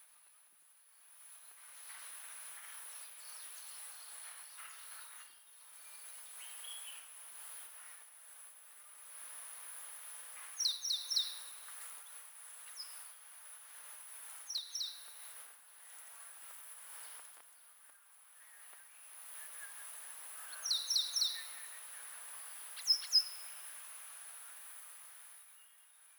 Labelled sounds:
African Pied Wagtail (Motacilla aguimp)
- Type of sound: song